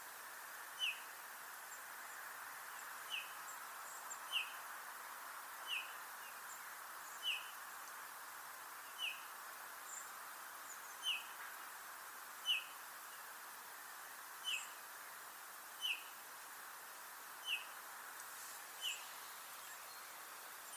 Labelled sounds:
Eurasian Bullfinch (Pyrrhula pyrrhula)
- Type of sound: call